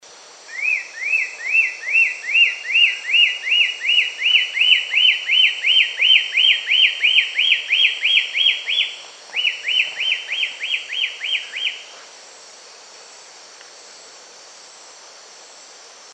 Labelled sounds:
Wing-banded Antbird (Myrmornis torquata)
- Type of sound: song
- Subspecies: torquata
- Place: Shiripuno Amazon Lodge, Huaorani reserve, border of Orellana and Pastaza, Ecuador
- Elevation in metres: 260
- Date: 2007-05-12 14:16